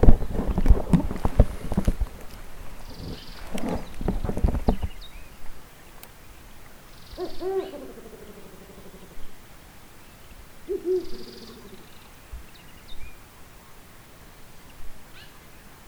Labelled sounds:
Lesser Horned Owl (Bubo magellanicus)
- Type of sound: song